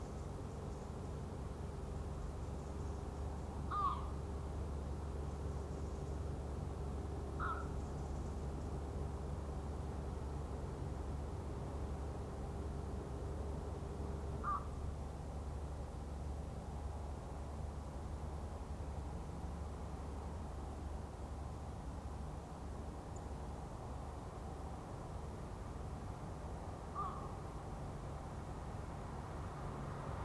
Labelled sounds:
Eurasian Bittern (Botaurus stellaris)
- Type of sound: nocturnal flight call
- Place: Précy-sous-Thil, Côte-d'Or, Bourgogne-Franche-Comté, France
- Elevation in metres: 320
- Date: 2020-11-05 04:08